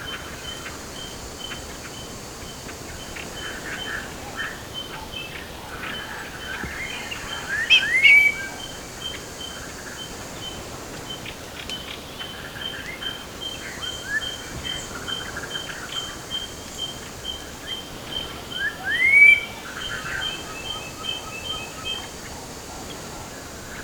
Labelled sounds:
Tanzanian Illadopsis (Illadopsis distans)